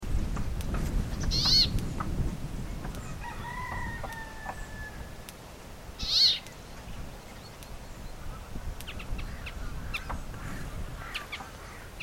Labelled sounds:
Brambling (Fringilla montifringilla)
- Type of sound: call
- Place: Hoorn Terschelling, Terschelling, Friesland, Netherlands
- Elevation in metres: 10
- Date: 2012-10-23 14:00